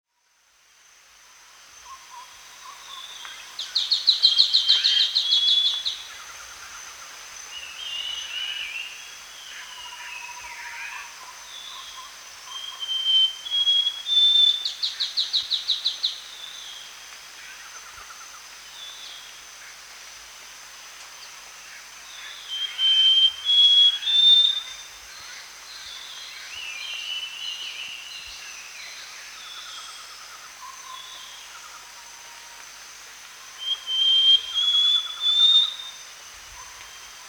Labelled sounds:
Scaly-crowned Babbler (Malacopteron cinereum)
- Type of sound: song
- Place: Danum Valley, Sabah, Borneo, Malaysia
- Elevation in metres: 240